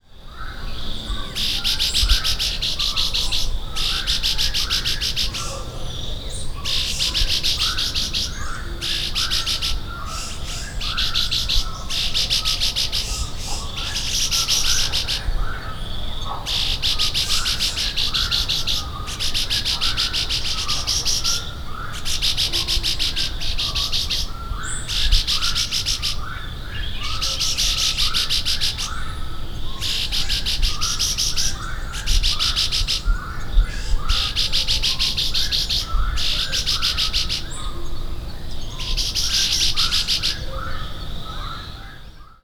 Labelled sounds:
Chestnut-bellied Euphonia (Euphonia pectoralis)
- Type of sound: song
- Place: Santo André, Santo André, São Paulo, Brazil
- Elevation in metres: 900
- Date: 2021-09-11 16:00